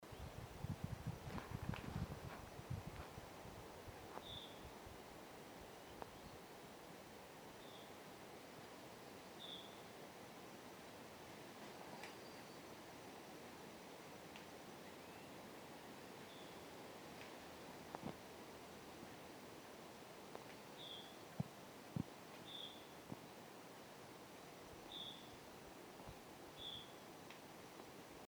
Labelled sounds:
Rufous-vented Ground Cuckoo (Neomorphus geoffroyi)
- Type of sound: claps, non vocal
- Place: Camino a Reserva Biológica Alberto Manuel Brenes, San Ramón, Provincia de Alajuela, Costa Rica
- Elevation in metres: 750
- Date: 2020-02-13 13:30